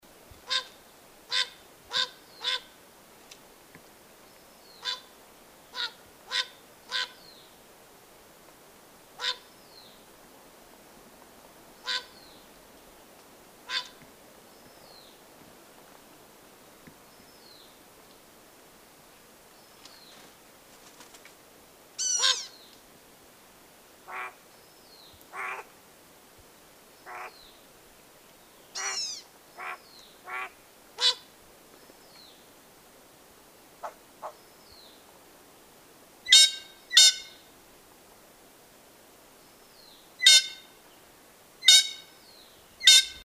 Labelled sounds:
White-naped Jay (Cyanocorax cyanopogon)
- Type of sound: chamado
- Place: Reservas legais/Brandão, Cuite-PB, Paraíba, Brazil
- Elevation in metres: 450
- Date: 2014-04-25 11:00